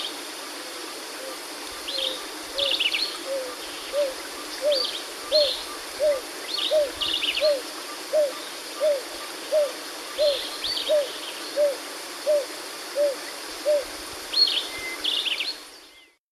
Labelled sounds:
Narina Trogon (Apaloderma narina)
- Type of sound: call
- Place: Bathurst, Eastern Cape, South Africa
- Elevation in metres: 240
- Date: 2015-06-20 13:47
- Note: One of three birds heard near Bathurst. One does not often hear these birds calling outside of the breeding season. Noisy background due to a running stream that could not be filtered out because of the Trogon's low frequency call